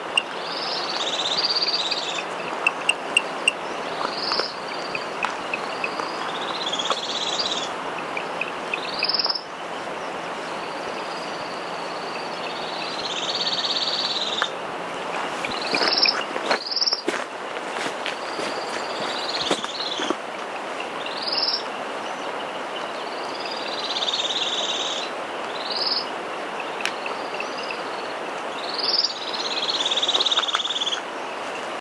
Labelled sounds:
Eye-ringed Thistletail (Asthenes palpebralis)
- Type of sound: song
- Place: Satipo road, Junin, Peru
- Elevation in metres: 3000
- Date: 2003-06-20
- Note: at or above 3000m